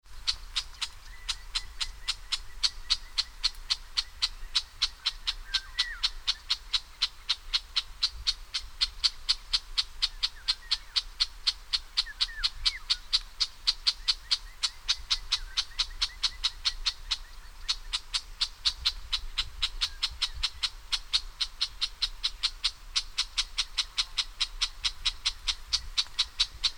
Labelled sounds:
Red-backed Shrike (Lanius collurio)
- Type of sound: alarm call
- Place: Gmina Janowo, nidzicki, warmińsko-mazurskie, Poland
- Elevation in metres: 140
- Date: 2019-07-20 06:30